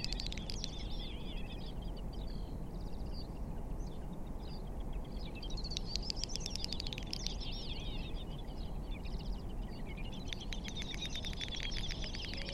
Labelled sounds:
Great Snipe (Gallinago media)